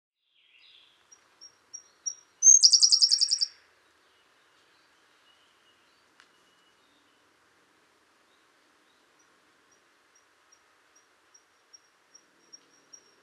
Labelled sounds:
Siberian Blue Robin (Larvivora cyane)
- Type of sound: song
- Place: Karuizawa forest, Nagano Prefecture, Japan
- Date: 2015-05-17 17:00